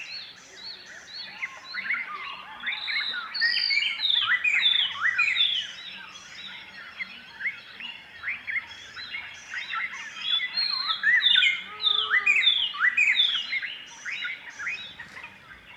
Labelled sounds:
White-browed Robin-Chat (Cossypha heuglini)
- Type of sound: song